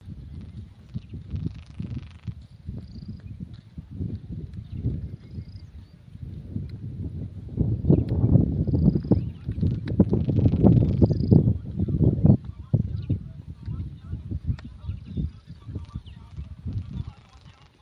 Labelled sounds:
Flappet Lark (Mirafra rufocinnamomea)
- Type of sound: wing snapping
- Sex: male
- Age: adult
- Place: Thika wastewater treatment plant, Kiambu County, Kenya
- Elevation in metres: 1400
- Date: 2023-01-13 9:36